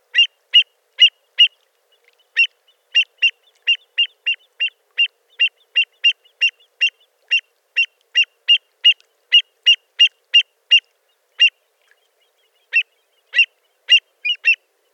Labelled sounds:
American Avocet (Recurvirostra americana)
- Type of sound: call